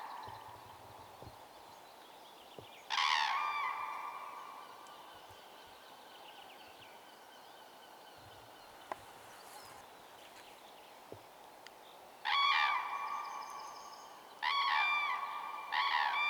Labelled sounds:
Common Crane (Grus grus)